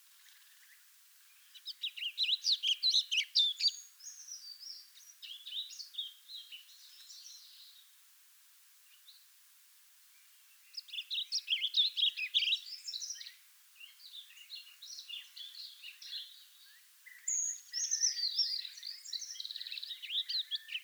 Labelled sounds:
Warbling Vireo (Vireo gilvus)
- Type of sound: subsong